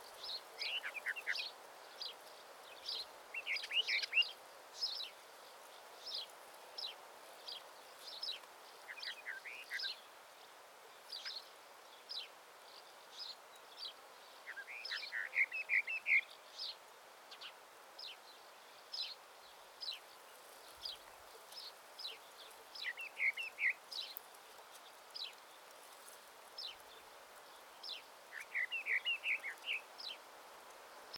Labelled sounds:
Western Orphean Warbler (Curruca hortensis)
- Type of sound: song